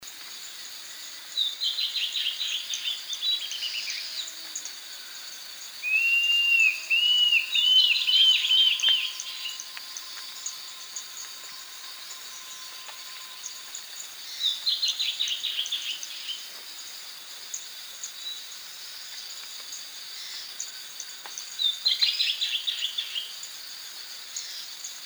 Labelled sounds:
Bertoni's Antbird (Drymophila rubricollis)
- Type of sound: female song, song
- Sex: male
- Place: Serra do Mar State Park. Santa Virgínia, Brazil
- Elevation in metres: 900
- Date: 1998-12-31 07:00